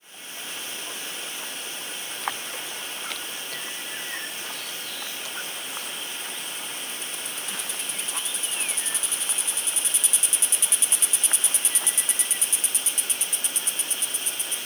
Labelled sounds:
Rusty Laughingthrush (Pterorhinus poecilorhynchus)
- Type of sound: call
- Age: adult
- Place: Yushan National Park, Nantou County, Taiwan
- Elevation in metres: 1500
- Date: 2022-06-16 15:39
- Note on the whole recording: Variation of two-noted whistling call sounding like "to-who", given by a flock of 4 individuals dashing in the bushes within 10 meters. This edition is made by 4 cutted pieces of the original recording, with the clearest call heard at the second piece at 00:22. In the third piece some, a buzzing and murmuring call was also given by the flock, with following few seconds later (ignore the White-eared Sibia and Steere's Liocichla AND the cicada). The fourth piece's call sounds a bit lower